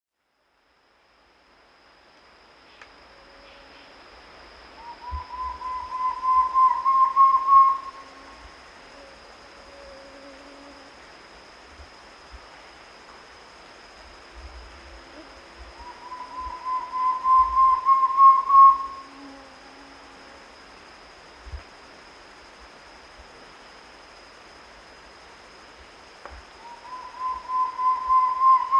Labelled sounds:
Tepui Antpitta (Myrmothera simplex)
- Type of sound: song
- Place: La Escalera, Sierra de Lema, Bolívar, Venezuela
- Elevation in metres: 1800